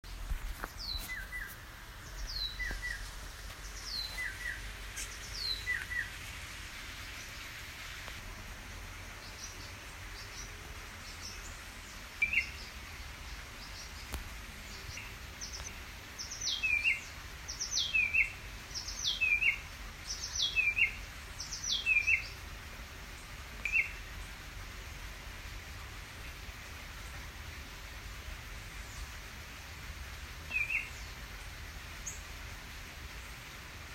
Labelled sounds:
White-breasted Wood Wren (Henicorhina leucosticta)
- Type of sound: song
- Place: Bioparque Mariposario Bonita Farm, Dosquebradas, Risaralda, Colombia
- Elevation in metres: 1400
- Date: 2018-06-06 13:13